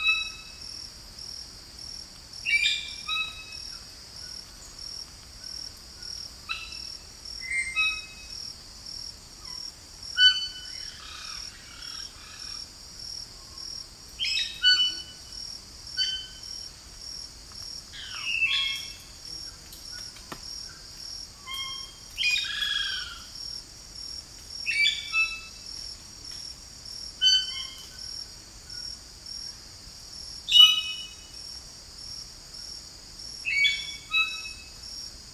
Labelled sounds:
White-bellied Parrot (Pionites leucogaster)